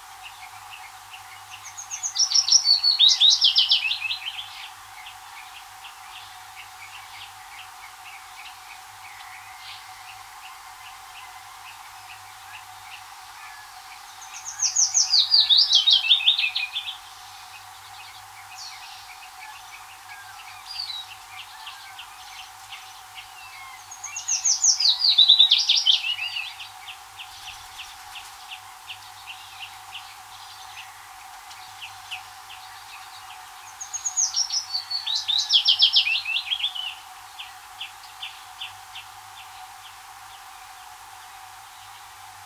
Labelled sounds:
Willow Warbler (Phylloscopus trochilus)
- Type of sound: song